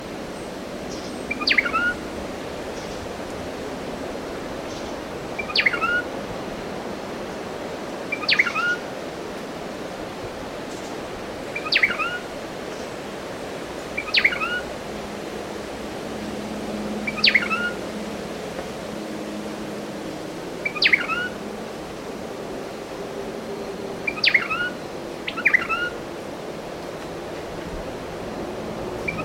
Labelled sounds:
White-bellied Wren (Uropsila leucogastra)
- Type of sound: song
- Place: Reserva de la Biosfera Selva el Ocote, Chiapas, Mexico
- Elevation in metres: 950
- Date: 2015-01-22 09:30